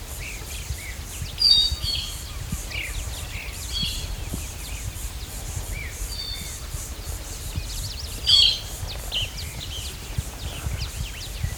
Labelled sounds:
Andean Slaty Thrush (Turdus nigriceps)
- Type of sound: call